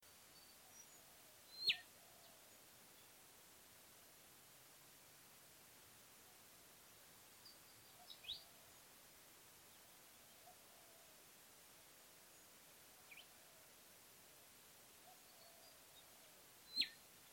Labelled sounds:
Rufous Whistler (Pachycephala rufiventris)
- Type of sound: song
- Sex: male
- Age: adult
- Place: Fawkner, Darebin City, Victoria, Australia
- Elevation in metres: 80
- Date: 2022-12-03 12:15
- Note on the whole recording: A male bird calling from she-oaks along the creek